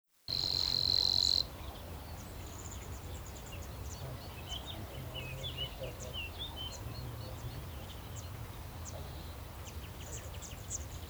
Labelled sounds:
Savi's Warbler (Locustella luscinioides)
- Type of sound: song
- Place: Carreira, Leiria, Leiria, Portugal
- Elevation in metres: 0
- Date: 2018-05-14 09:00